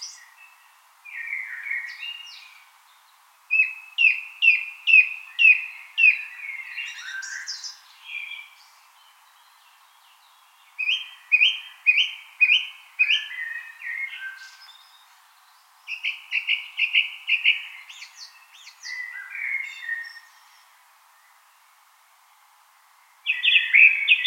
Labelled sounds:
Song Thrush (Turdus philomelos)
- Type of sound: song